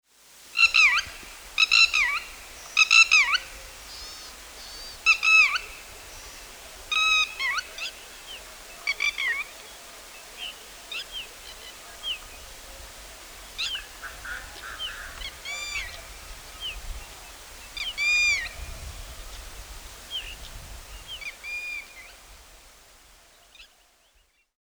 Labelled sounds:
Red-wattled Lapwing (Vanellus indicus)
- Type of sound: call
- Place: Tmat Boey, Preah Vihear Province, Cambodia
- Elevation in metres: 100